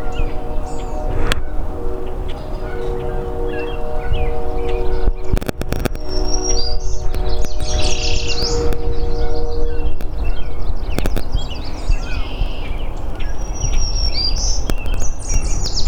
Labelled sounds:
Black-throated Green Warbler (Setophaga virens)